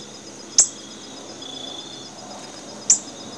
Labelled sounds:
Northern Cardinal (Cardinalis cardinalis)
- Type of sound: call
- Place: Dot & Brooks Evert Trail, Burlington County, NJ, United States
- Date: 1994-04-28